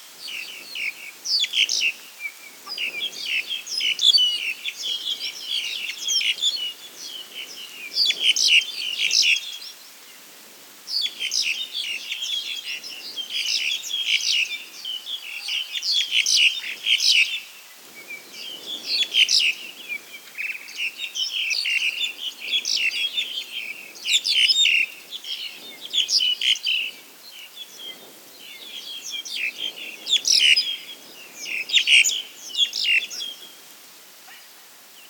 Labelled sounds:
Black-collared Starling (Gracupica nigricollis)
- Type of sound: call
- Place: 犀牛脚镇, Qinzhou, Guangxi, China
- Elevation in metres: 5
- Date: 2023-01-26 13:00